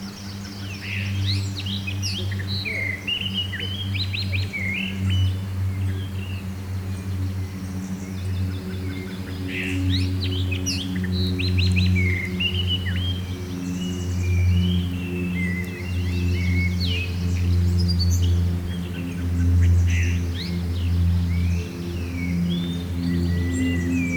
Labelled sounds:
White-throated Rock Thrush (Monticola gularis)
- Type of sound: song